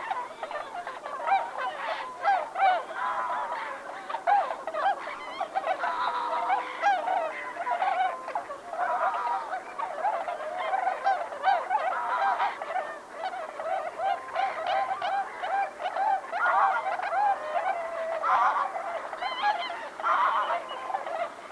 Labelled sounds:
Tundra Swan (Cygnus columbianus)
- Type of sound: call